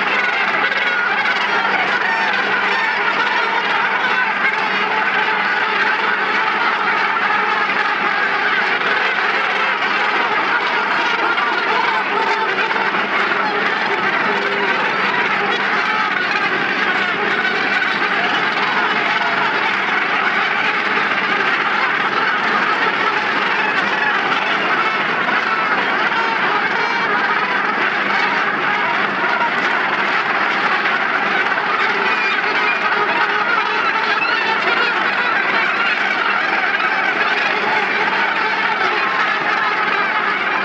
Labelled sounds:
Cape Gannet (Morus capensis)
- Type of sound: colony with thousands calling